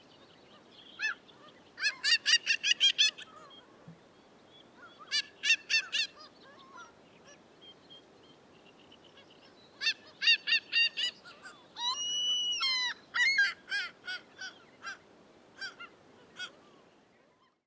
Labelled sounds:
Common Gull (Larus canus)
- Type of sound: call